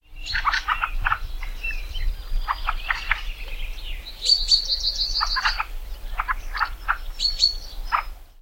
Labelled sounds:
Fieldfare (Turdus pilaris)
- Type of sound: call
- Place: Kassinsaari, Putkilahti, Jyväskylä, Finland
- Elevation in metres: 80
- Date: 2009-05-29 07:00